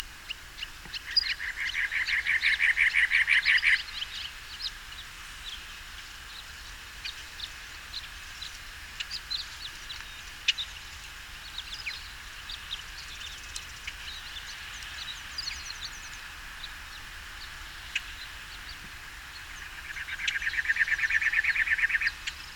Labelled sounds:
Cactus Wren (Campylorhynchus brunneicapillus)
- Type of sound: song
- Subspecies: brunneicapillus
- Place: Topolobampo, Ahome, Sinaloa, Mexico
- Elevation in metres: 0
- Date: 2019-07-07 08:00